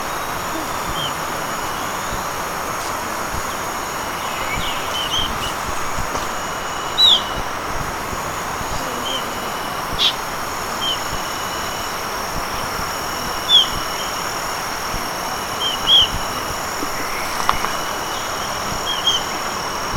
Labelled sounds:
Black-fronted White-eye (Zosterops chrysolaemus)
- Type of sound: song
- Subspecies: chrysolaemus
- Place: Warmare, Arfak, Papua Barat, Indonesia
- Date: 1997-10-20 09:42